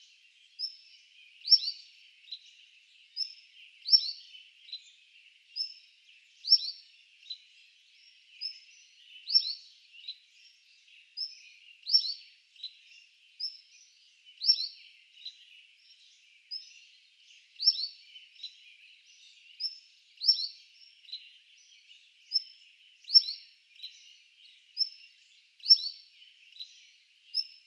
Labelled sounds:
Cordilleran Flycatcher (Empidonax occidentalis)
- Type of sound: song